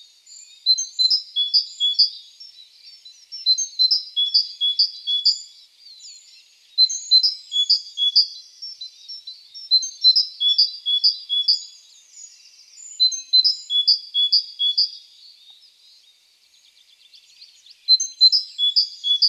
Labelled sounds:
Great Tit (Parus major)
- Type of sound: song